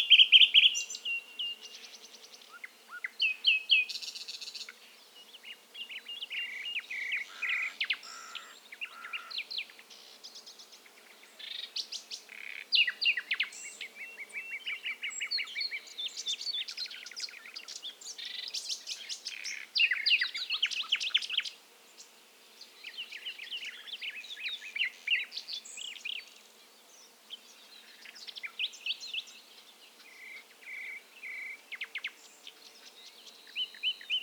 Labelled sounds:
Common Nightingale (Luscinia megarhynchos)
- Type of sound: song